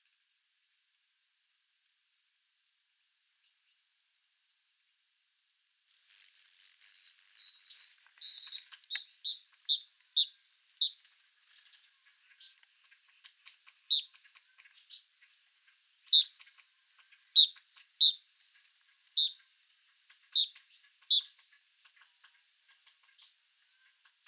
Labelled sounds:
Canyon Wren (Catherpes mexicanus)
- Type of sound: call